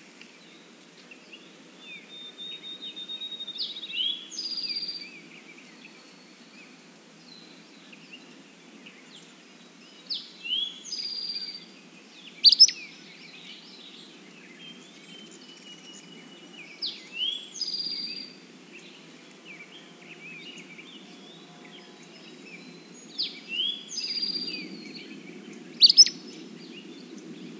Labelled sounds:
Acadian Flycatcher (Empidonax virescens)
- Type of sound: song